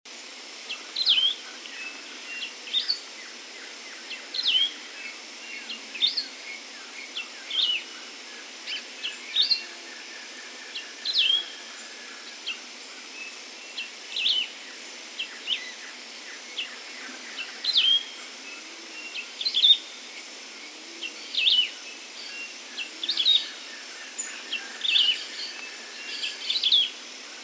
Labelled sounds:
Wedge-tailed Grass Finch (Emberizoides herbicola)
- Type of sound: song
- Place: rio Preto, Muricilândia, Tocantins, Brazil
- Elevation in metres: 170
- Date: 2014-09-01 08:00